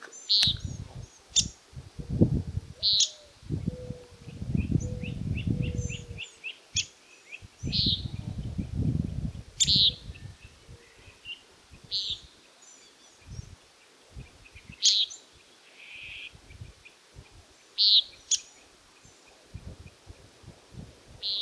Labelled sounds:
Common Nighthawk (Chordeiles minor)
- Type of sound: call, flight call
- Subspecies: chapmani
- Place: Avon Park Air Force Range (Billig/North Fence), Polk County, Florida, United States
- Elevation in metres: 30
- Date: 2018-05-06 09:46
- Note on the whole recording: Natural vocalizations and a single "boom" or "clap" of flight display Recorded using Nokia Lumia 635 with Audio Recorder HiFi app; edited with Audacity: shortened track, noise reduction, high-pass filter, and volume amplification. Pine flatwood habitat, characterized by long-leaf pine and palmettos. Partly cloudy skies, 29°C